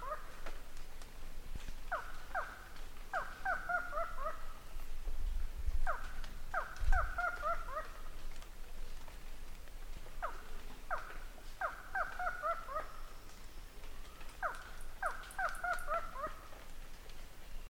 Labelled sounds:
Cryptic Forest Falcon (Micrastur mintoni)